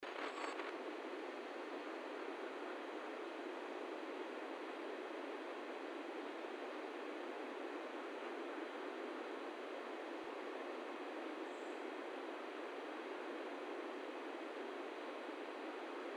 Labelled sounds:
Mountain Peacock-Pheasant (Polyplectron inopinatum)
- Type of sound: call
- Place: Genting Highlands, Bentong, Selangor, Malaysia
- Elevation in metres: 1700
- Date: 2014-11-30 07:09
- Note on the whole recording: Birds seen in the area, but not actually calling. This may be an alarm or contact call